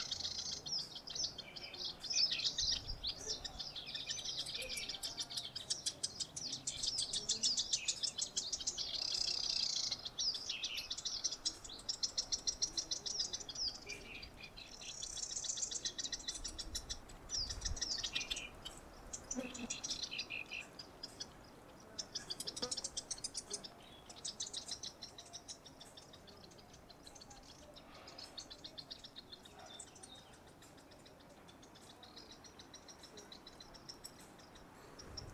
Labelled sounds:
Buff-bellied Warbler (Phyllolais pulchella)
- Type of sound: song
- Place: Lake Elementaita, Kenya
- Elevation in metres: 1800
- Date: 2015-06-26 13:00